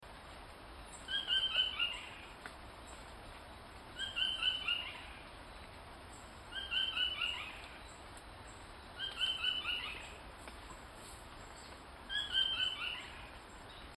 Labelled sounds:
Buff-throated Foliage-gleaner (Automolus ochrolaemus)
- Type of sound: call, song
- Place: Reserva Natural La Isla Escondida, Colombia
- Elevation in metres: 850
- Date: 2017-06-19 09:30
- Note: Sotobosque en bosque tropical húmedo cercano a corriente de agua